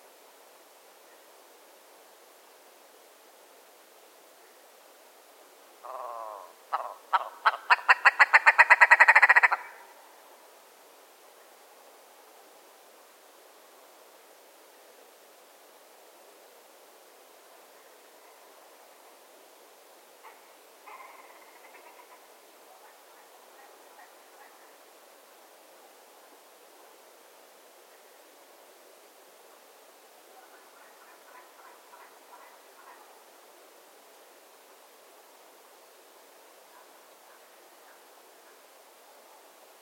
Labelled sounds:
Willow Ptarmigan (Lagopus lagopus)
- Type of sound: song